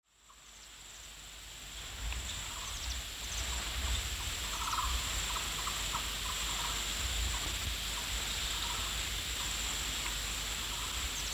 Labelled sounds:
Pygmy White-eye (Heleia squamifrons)
- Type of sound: song
- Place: Poring Hot Springs, Sabah, Borneo, Malaysia
- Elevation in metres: 800